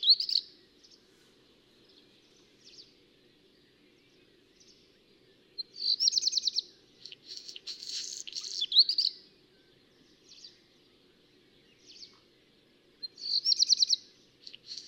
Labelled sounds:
Black Redstart (Phoenicurus ochruros)
- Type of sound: song